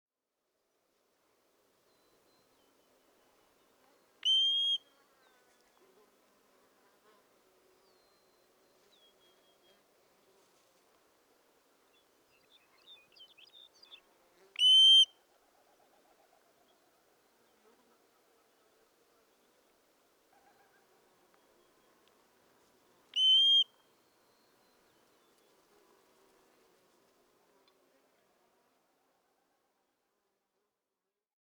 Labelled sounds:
American Golden Plover (Pluvialis dominica)
- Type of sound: alarm call
- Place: Nome, Nome Census Area, Alaska, United States
- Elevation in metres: 0
- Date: 2017-06-07 04:44